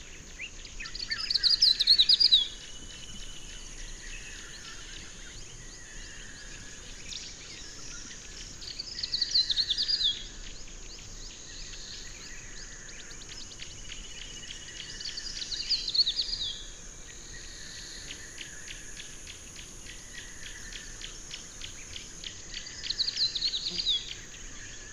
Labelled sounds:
Green Crombec (Sylvietta virens)
- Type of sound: song
- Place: Kigezi WR, Bunyaruguru (near Kisenyi Village), Rubirizi, Western Region, Uganda
- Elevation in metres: 950
- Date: 2020-03-08 14:00